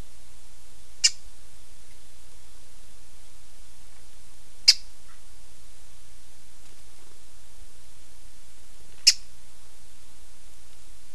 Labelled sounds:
Slaty Spinetail (Synallaxis brachyura)
- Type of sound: alarm call